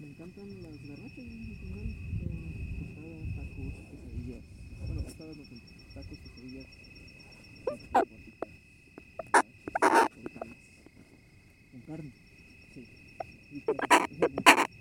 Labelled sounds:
Townsend's Shearwater (Puffinus auricularis)
- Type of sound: call